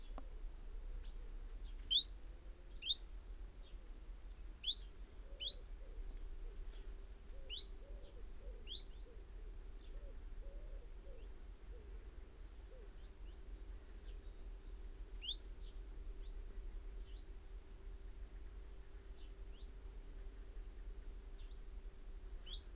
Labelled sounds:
Common Chiffchaff (Phylloscopus collybita)
- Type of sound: call
- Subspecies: collybita
- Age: adult
- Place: Ryedale District (near West Lutton), North Yorkshire, England, United Kingdom
- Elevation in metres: 90
- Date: 2021-09-25 07:54
- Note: Chiffchaff call ... not edited ... background noise